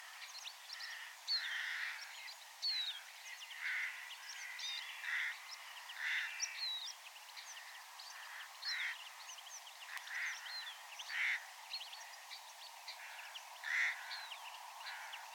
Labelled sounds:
Eurasian Siskin (Spinus spinus)
- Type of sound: flight call
- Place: Arrondissement du Mans (near Neuville-sur-Sarthe), Sarthe, Pays de la Loire, France
- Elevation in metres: 120
- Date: 2023-10-15 09:30